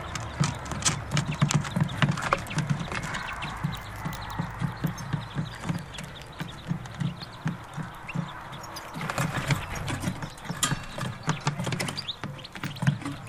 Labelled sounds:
European Goldfinch (Carduelis carduelis)